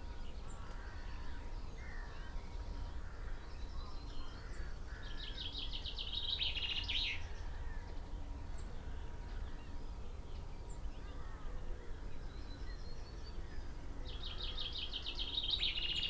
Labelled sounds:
Carrion Crow (Corvus corone)